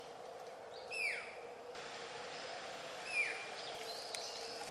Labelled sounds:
Buff-throated Woodcreeper (Xiphorhynchus guttatus)
- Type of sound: call, song
- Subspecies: guttatoides
- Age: adult
- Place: Núcleo da VALE - Carajás, Parauapebas-PA, Pará, Brazil
- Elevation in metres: 650
- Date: 2023-09-06 8:20
- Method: in the hand
- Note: No local havia um arapaçu uniforme (Xylexetastes uniformis) o qual suspeitamos ser o autor desse chamado